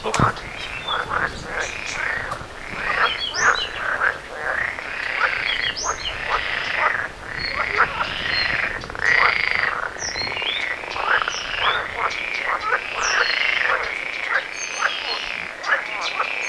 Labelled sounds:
Blyth's Reed Warbler (Acrocephalus dumetorum)
- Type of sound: song
- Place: Gedser, Frisenfelt pond, Denmark
- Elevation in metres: 5
- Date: 2014-05-26 12:36